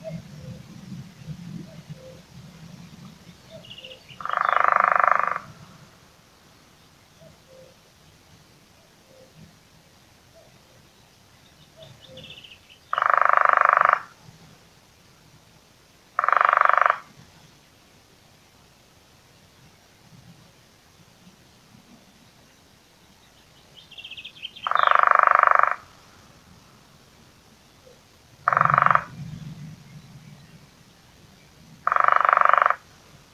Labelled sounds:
Lesser Spotted Woodpecker (Dryobates minor)
- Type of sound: drumming